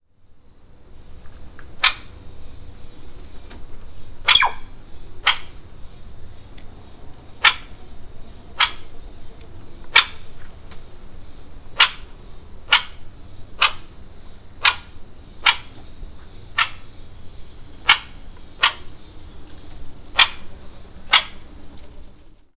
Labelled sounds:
Crested Oropendola (Psarocolius decumanus)
- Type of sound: alarm call, call
- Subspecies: maculosus
- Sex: male
- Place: Ituzaingó, Corrientes, Argentina
- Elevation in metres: 90
- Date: 2015-11-08 12:00
- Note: Selva marginal del río Paraná. Rincón Ombú Chico